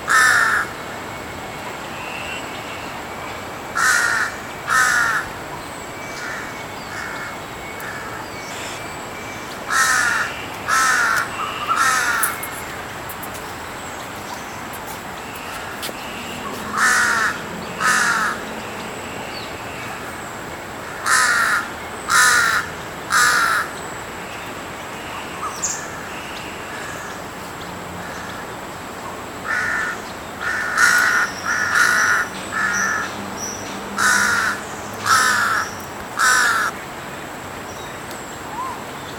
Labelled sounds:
Large-billed Crow (Corvus macrorhynchos)
- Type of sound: call